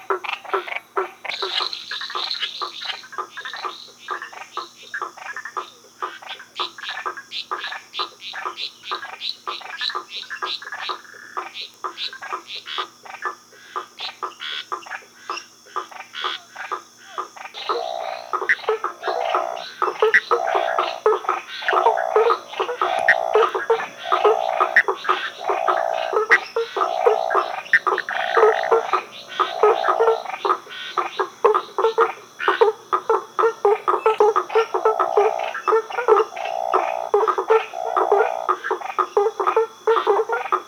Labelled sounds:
Fuscous-blotched Treefrog (Scinax fuscovarius)
- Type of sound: territorial call